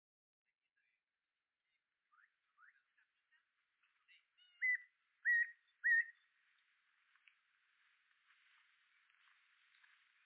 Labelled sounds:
Tawny Antpitta (Grallaria quitensis)
- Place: Laguna Mica, Hacienda Antisana, Border of Pichincha & Napo provinces, Ecuador
- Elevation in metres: 3900
- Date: 2021-09-18 13:00